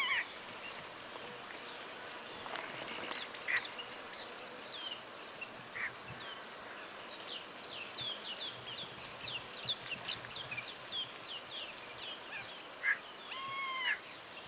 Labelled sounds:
Long-crested Eagle (Lophaetus occipitalis)
- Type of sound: display flight